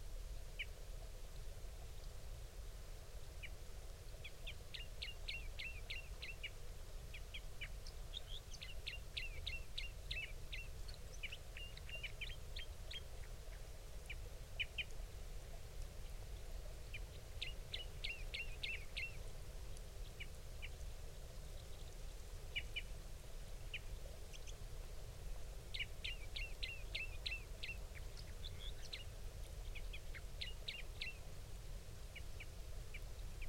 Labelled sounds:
Red Crossbill (Loxia curvirostra)